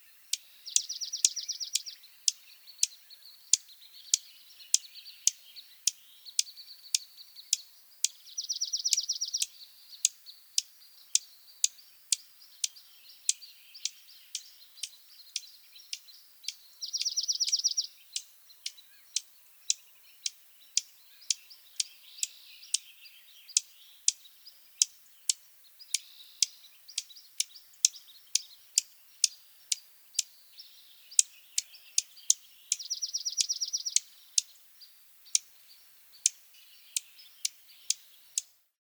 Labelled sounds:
Dark-eyed Junco (Junco hyemalis)